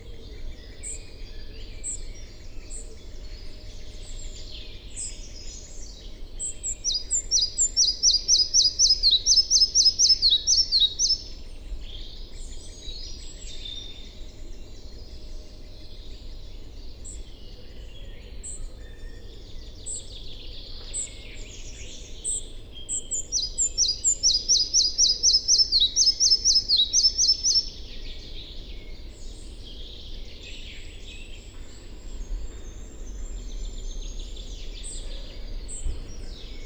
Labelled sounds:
Red-breasted Flycatcher (Ficedula parva)
- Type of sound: song